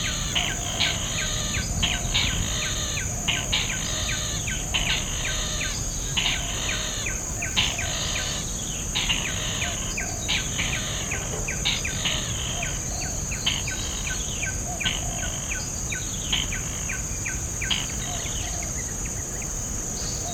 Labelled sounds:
Slaty-breasted Rail (Lewinia striata)
- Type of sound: call
- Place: Bahtera Track, Singapore
- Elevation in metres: 10
- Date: 2021-08-09 08:30